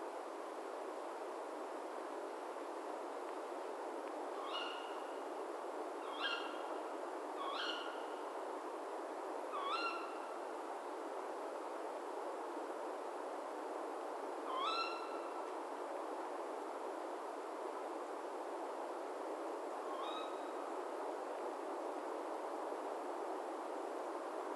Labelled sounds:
Tawny Owl (Strix aluco)
- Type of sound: call